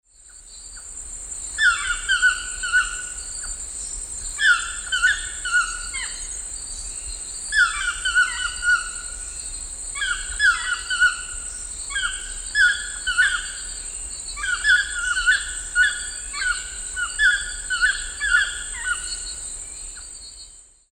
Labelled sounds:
Yellow-throated Toucan (Ramphastos ambiguus)
- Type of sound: song
- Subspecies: swainsonii
- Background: Dagua Thrush (Turdus daguae)
- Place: Esmeraldas: Playa de Oro, foothill zone ca. 7 km E of village, Río Santiago, Ecuador
- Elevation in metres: 80
- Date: 1997-11-25